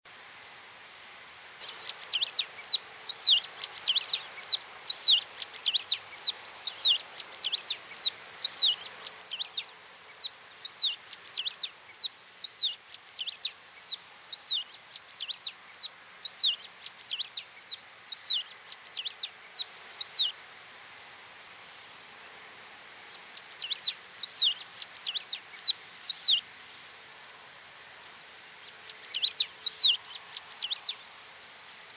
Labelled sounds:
Pampa Finch (Embernagra platensis)
- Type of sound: call, duet
- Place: Cimento Rio Branco, Rio Branco do Sul, Paraná, Brazil
- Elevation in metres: 1020
- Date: 1995-02-19 9:55